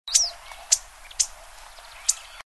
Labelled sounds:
Black-capped Warbling Finch (Microspingus melanoleucus)
- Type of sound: alarm call
- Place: Laguna Capitan, Cuenca Upper Yacare Sur, Dpto Presidente Hayes, Paraguay
- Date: 2007-10-07 8:00
- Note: alarm calls response to Pygmy Owl